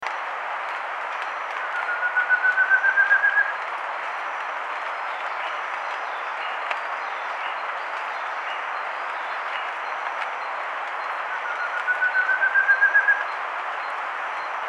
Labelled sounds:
Thicket Antpitta (Hylopezus dives)
- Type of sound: song
- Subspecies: dives
- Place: Rd to Observatory Lodge, Arenal NP, Provincia de Alajuela, Costa Rica
- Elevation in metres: 550
- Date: 2016-11-28 06:20